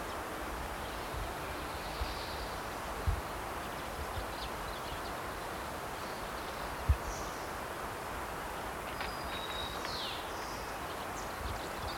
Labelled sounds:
Slaty Finch (Haplospiza rustica)
- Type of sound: song